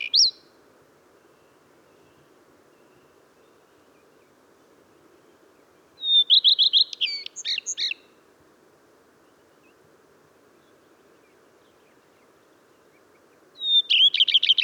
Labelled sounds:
Common Redstart (Phoenicurus phoenicurus)
- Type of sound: song